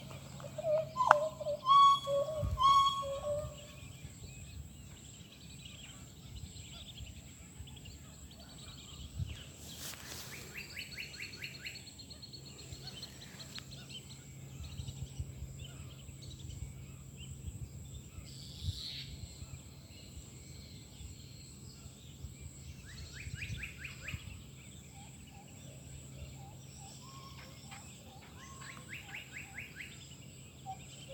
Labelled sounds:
Black Butcherbird (Melloria quoyi)
- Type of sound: song
- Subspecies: spaldingi
- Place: Leanyer, City of Darwin, Northern Territory, Australia
- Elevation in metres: 10
- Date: 2023-01-22 07:19